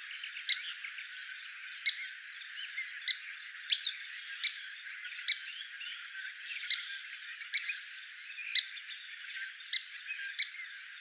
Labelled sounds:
Couch's Kingbird (Tyrannus couchii)
- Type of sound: song